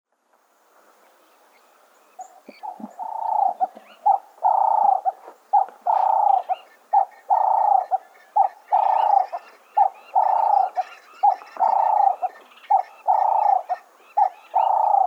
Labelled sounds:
Ring-necked Dove (Streptopelia capicola)
- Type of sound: Call
- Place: Ruaha National Park, Iringa, Tanzania
- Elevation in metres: 800
- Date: 2011-11-01 08:14